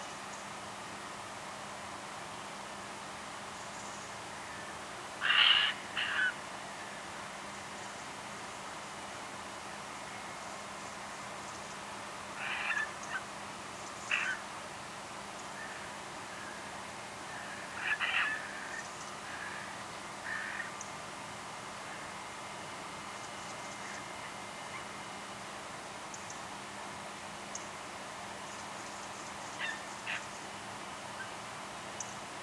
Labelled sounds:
Eurasian Curlew (Numenius arquata)
- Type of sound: nocturnal flight call